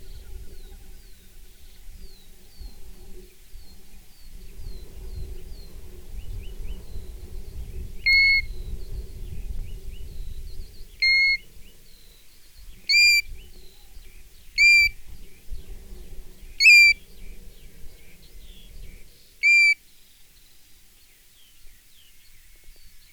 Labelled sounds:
European Golden Plover (Pluvialis apricaria)
- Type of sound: call